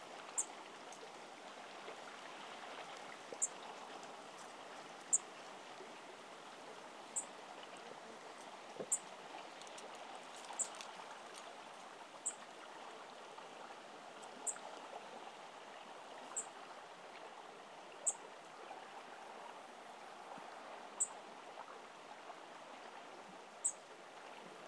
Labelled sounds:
Black-faced Bunting (Emberiza spodocephala)
- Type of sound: call
- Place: Batshireet, Khentii, Mongolia
- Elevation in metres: 1100
- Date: 2018-09-19 11:00